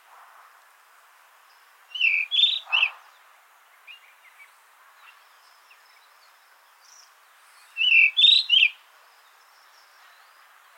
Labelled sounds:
Kurrichane Thrush (Turdus libonyana)
- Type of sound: song
- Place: Hotel Cardoso, Maputo, Mozambique
- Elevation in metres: 60
- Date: 2018-11-08 16:00